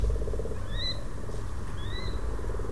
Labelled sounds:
Little Grebe (Tachybaptus ruficollis)
- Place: Great Britain (near Hunmanby), North Yorkshire, England, United Kingdom
- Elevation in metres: 60
- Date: 2021-03-20 22:32